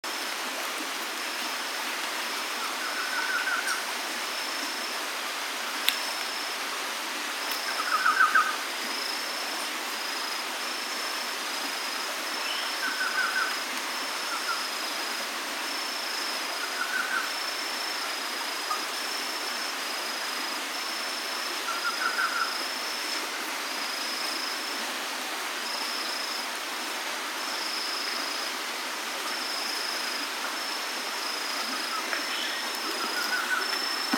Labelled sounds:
Orange-breasted Trogon (Harpactes oreskios)
- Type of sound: song
- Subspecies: stellae
- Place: Kaeng Krachan National Park, Ban Krang, KM 15-18, Phetchaburi, Thailand
- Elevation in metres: 320
- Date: 2019-01-09 08:00